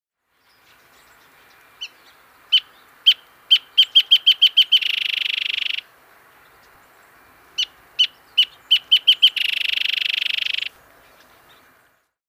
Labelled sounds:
Wrentit (Chamaea fasciata)
- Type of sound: song
- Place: Dairymart Ponds, San Diego County, California, United States
- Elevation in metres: 10
- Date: 2018-11-05 07:56